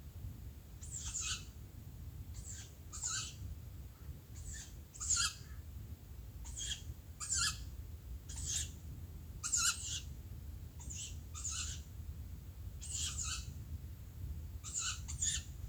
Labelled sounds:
Tawny Owl (Strix aluco)
- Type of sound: begging call